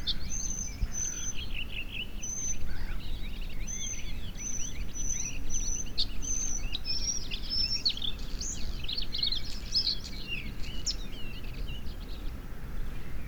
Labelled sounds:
Bluethroat (Luscinia svecica)
- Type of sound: song